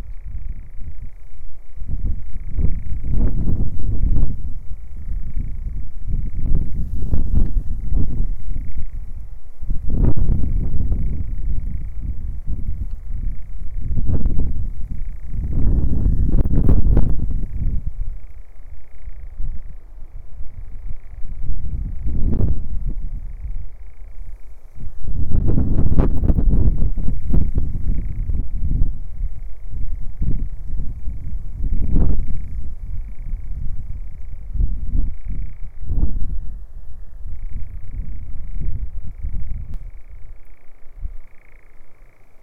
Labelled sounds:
European Nightjar (Caprimulgus europaeus)
- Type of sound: song